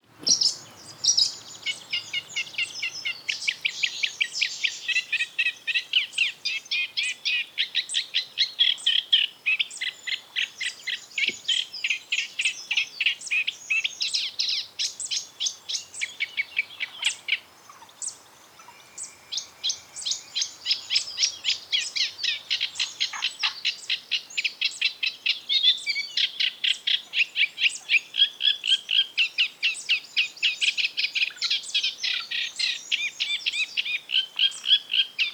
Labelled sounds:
Eurasian Reed Warbler (Acrocephalus scirpaceus)
- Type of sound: song
- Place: Ribeira da Assêca - Ponte São Domingos, Tavira, Faro, Portugal
- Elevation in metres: 10
- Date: 2022-05-08 08:50